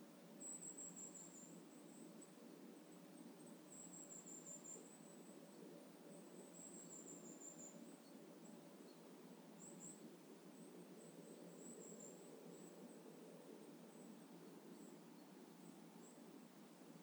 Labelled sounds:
Goldcrest (Regulus regulus)
- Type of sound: call